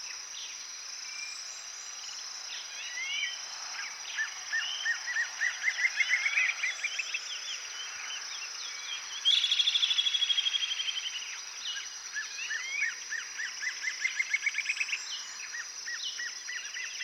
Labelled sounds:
Spectacled Thrush (Turdus nudigenis)
- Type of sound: call